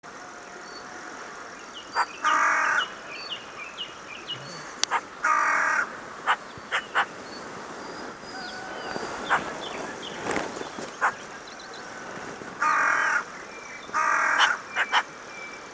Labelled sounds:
Carrion Crow (Corvus corone)
- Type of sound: song
- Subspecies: orientalis
- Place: Temirlan, Ordabasy District, South Kazakhstan, Kazakhstan
- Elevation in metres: 280
- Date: 2014-05-15 05:00